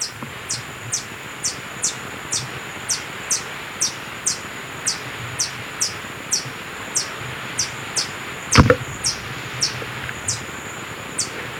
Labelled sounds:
Tooth-billed Hummingbird (Androdon aequatorialis)
- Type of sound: call